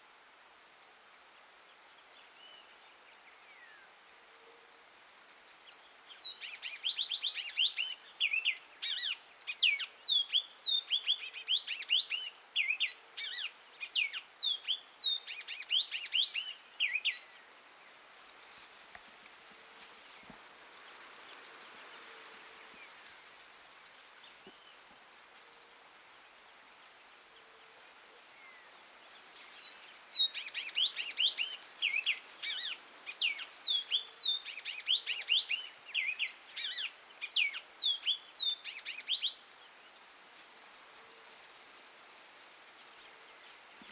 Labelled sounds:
Great-billed Seed Finch (Sporophila maximiliani)
- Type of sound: song